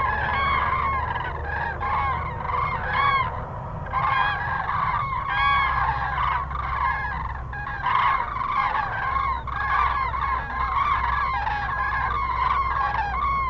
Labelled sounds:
Common Crane (Grus grus)
- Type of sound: flight call